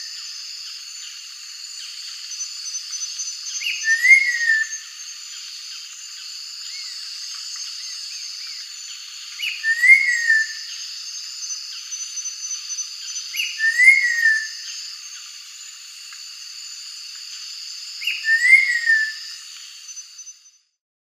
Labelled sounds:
Slate-colored Grosbeak (Saltator grossus)
- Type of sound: song